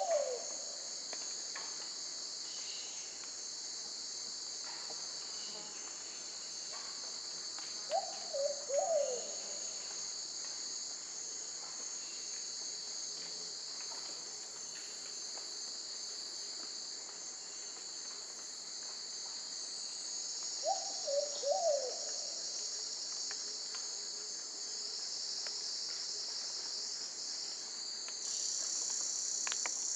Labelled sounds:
Plumbeous Pigeon (Patagioenas plumbea)
- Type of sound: song